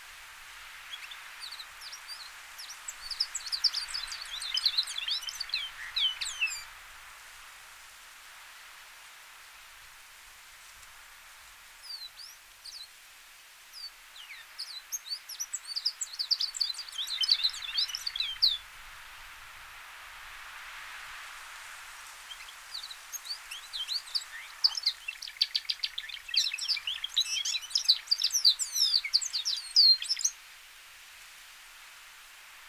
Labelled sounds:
Atlantic Canary (Serinus canaria)
- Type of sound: song
- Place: Isla de la Gomera (near Vallehermoso), Santa Cruz de Tenerife, Canarias, Spain
- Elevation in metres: 1100
- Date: 2017-01-18 08:23